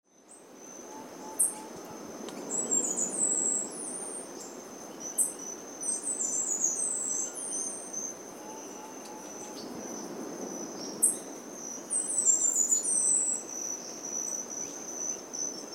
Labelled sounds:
Orange-billed Sparrow (Arremon aurantiirostris)
- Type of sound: call, song
- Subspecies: spectabilis
- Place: ACM Riberas del Zamora, Limón Indanza, Morona Santiago, Ecuador
- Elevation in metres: 650
- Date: 2014-01-20 17:30